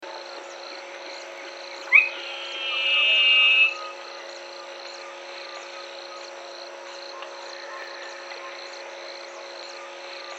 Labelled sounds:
Shining Flycatcher (Myiagra alecto)
- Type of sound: song
- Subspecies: chalybeocephala
- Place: Biak, Papua Barat (West Papua), Indonesia
- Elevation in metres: 120
- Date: 2013-07-16 06:00